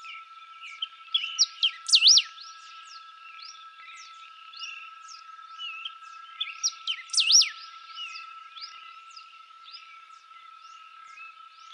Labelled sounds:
Golden-billed Saltator (Saltator aurantiirostris)
- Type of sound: dawn song